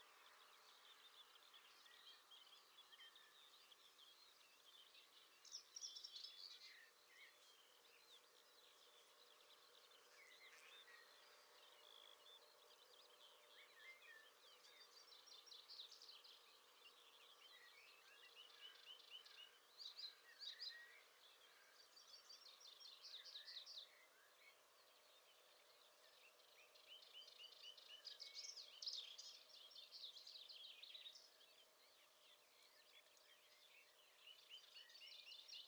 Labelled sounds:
Melodious Warbler (Hippolais polyglotta)
- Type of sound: song